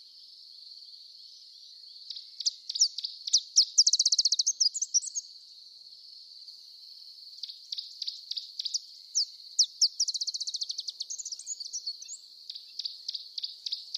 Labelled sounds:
Purple-banded Sunbird (Cinnyris bifasciatus)
- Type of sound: song